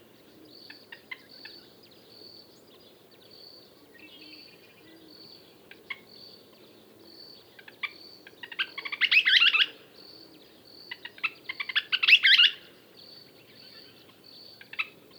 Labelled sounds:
Western Kingbird (Tyrannus verticalis)
- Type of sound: song